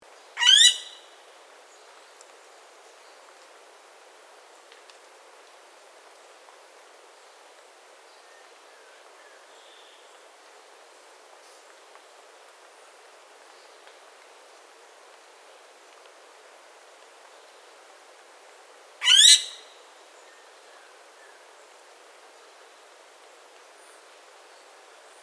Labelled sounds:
Crimson-mantled Woodpecker (Colaptes rivolii)
- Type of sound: call
- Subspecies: brevirostris
- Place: Reserva Tapichalaca, Valladolid, Zamora-Chinchipe, Ecuador
- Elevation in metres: 2200
- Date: 2007-12-28 15:30
- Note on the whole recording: calls given after an agressive encounter with another individual of the same species